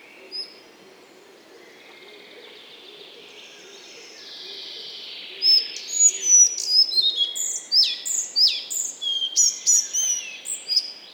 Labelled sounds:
Collared Flycatcher (Ficedula albicollis)
- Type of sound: song